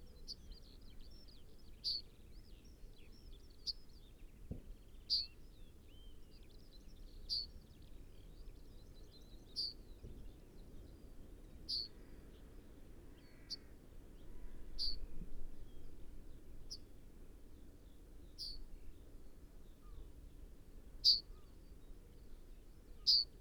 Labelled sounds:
Yellowhammer (Emberiza citrinella)
- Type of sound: call